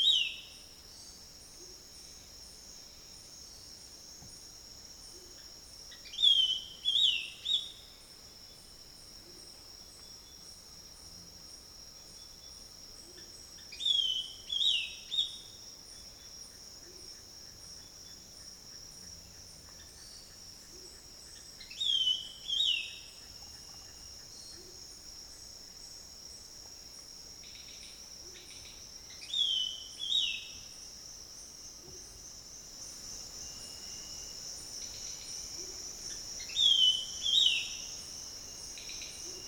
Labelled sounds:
Ringed Antpipit (Corythopis torquatus)